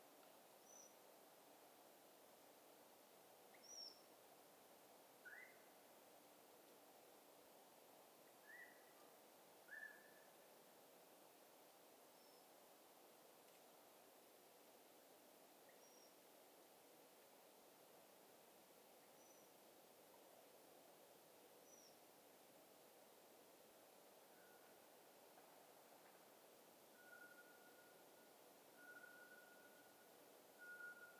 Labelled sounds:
Eurasian Pygmy Owl (Glaucidium passerinum)
- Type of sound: song